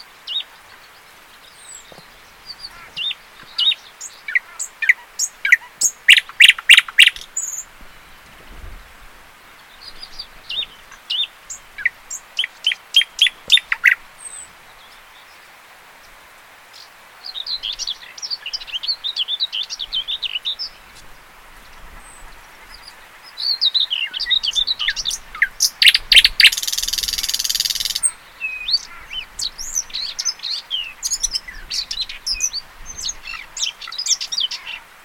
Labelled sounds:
Thrush Nightingale (Luscinia luscinia)
- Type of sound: song